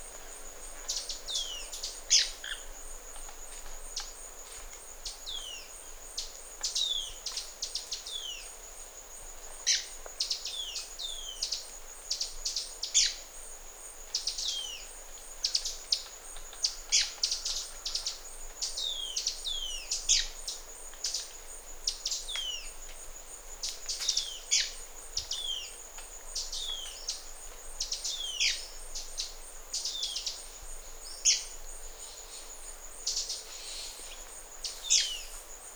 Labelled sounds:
Black-throated Antbird (Myrmophylax atrothorax)
- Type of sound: chamado